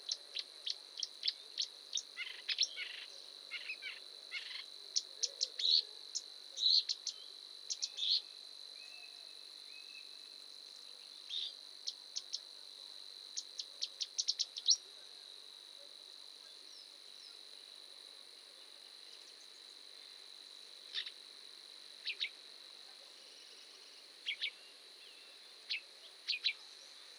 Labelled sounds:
Marsh Warbler (Acrocephalus palustris)
- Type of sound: song